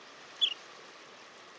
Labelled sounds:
Curlew Sandpiper (Calidris ferruginea)
- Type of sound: flight call
- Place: Île-de-Sein, Finistère, Bretagne, France
- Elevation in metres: 0
- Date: 2020-09-08 08:00